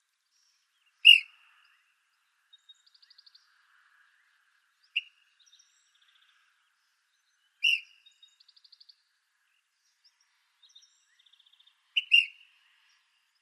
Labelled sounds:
Ash-throated Flycatcher (Myiarchus cinerascens)
- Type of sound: call